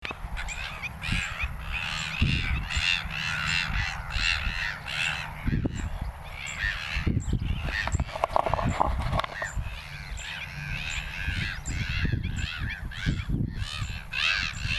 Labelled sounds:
Grey-headed Gull (Chroicocephalus cirrocephalus)
- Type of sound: call
- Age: adult
- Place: Dam on Church str intersection, Kringpad rd, Bloemfontein, Free State, South Africa
- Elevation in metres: 1400
- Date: 2022-03-26 09:30